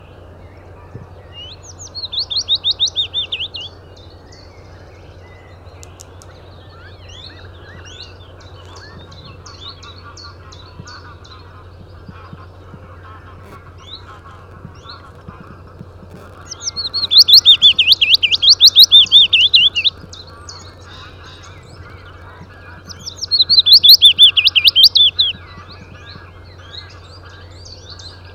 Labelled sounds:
Willow Warbler (Phylloscopus trochilus)
- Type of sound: song
- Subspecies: trochilus
- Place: Lexmond, Vijfheerenlanden, Utrecht, Netherlands
- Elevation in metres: 0
- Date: 2021-04-18 09:05